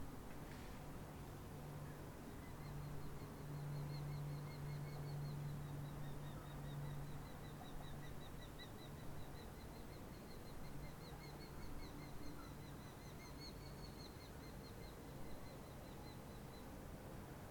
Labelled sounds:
Common Kestrel (Falco tinnunculus)
- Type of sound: call
- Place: Amersfoort, Amersfoort, Utrecht, Netherlands
- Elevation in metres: 10
- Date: 2022-09-17 06:50